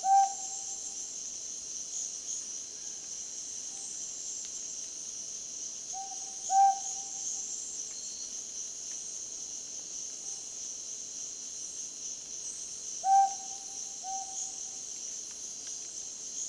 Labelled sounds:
Pemba Scops Owl (Otus pembaensis)
- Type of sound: song